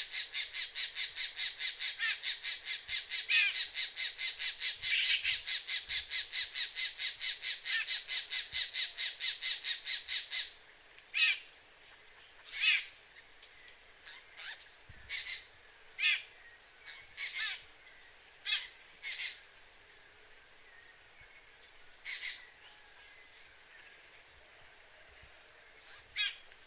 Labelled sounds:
Bushy-crested Jay (Cyanocorax melanocyaneus)